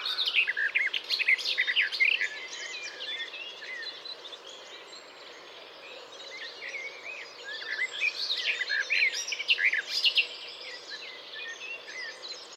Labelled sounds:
Garden Warbler (Sylvia borin)
- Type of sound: song